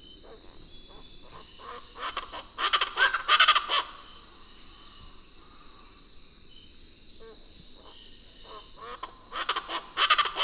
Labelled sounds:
Speckled Chachalaca (Ortalis guttata)
- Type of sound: song